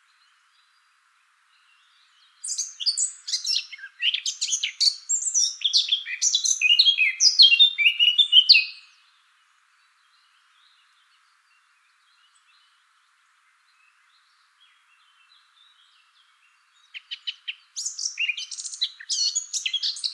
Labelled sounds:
Eurasian Blackcap (Sylvia atricapilla)
- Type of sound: song